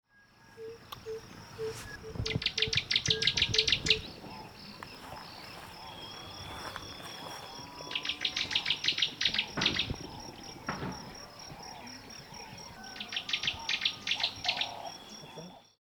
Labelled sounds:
Grey-backed Camaroptera (Camaroptera brevicaudata)
- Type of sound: call
- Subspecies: griseigula
- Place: Maasai Education Centre, Narok County, Kenya
- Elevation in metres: 1900
- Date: 2017-03-25 08:40